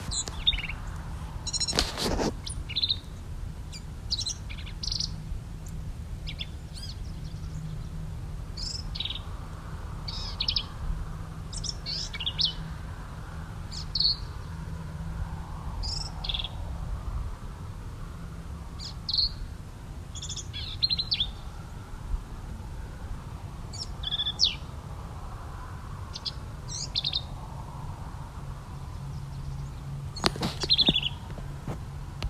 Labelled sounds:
Black-capped Vireo (Vireo atricapilla)
- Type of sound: song
- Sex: male
- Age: adult
- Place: Sweetwater, Nolan County, Texas, United States
- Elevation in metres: 700
- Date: 2020-04-11 20:00
- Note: Amplified. Short shin oak brush